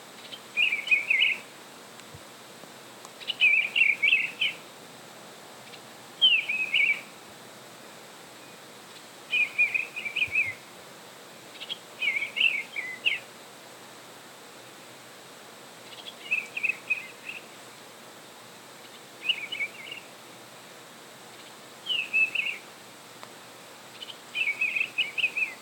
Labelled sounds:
Eastern Bluebird (Sialia sialis)
- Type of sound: dawn song, song
- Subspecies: sialis
- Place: Avon Park Air Force Range, Avon Park, Polk County, Florida, United States
- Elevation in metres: 20
- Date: 2022-03-27 06:43